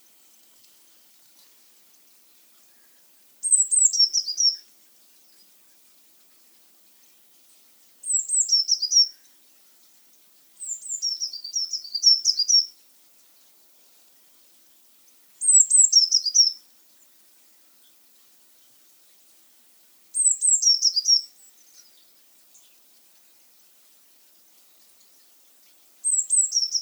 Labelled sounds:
Eurasian Blue Tit (Cyanistes caeruleus)
- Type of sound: song